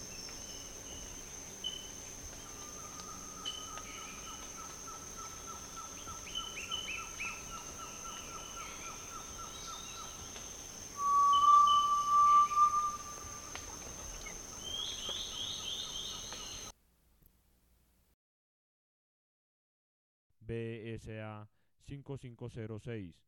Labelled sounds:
White-cheeked Antbird (Gymnopithys leucaspis)